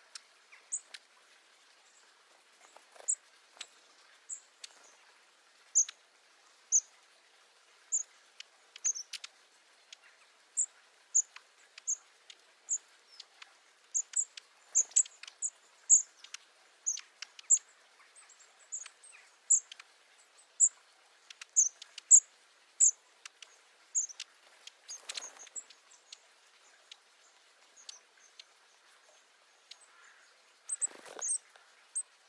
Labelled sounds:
Long-tailed Tit (Aegithalos caudatus)